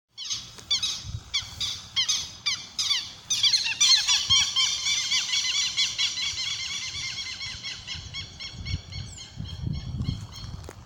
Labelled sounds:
Southern Lapwing (Vanellus chilensis)
- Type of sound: alarm call, song
- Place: Bijao Golf Club, Panama
- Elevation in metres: 20
- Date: 2021-04-09 07:22